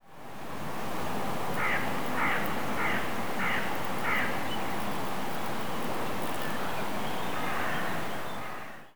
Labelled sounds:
Common Pipistrelle (Pipistrellus pipistrellus)
- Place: Gemeinde Schlins (near Schlins), Feldkirch, Vorarlberg, Austria
- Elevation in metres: 550
- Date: 2022-04-21 20:30
- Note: Chiroptera Test ZOOM H4n Pro, sampling rate 96kHz calls from inside a maternity roost of Pipistrellus pipistrellus, just before leaving the roost in the evening